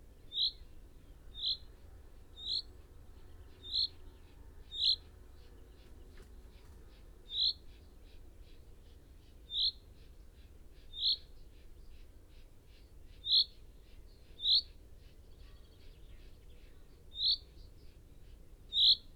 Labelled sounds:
Common Chaffinch (Fringilla coelebs)